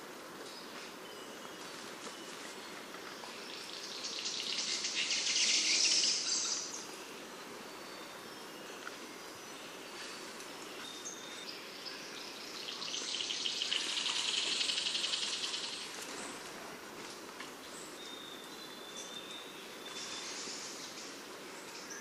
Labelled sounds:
King of Saxony Bird-of-paradise (Pteridophora alberti)
- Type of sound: display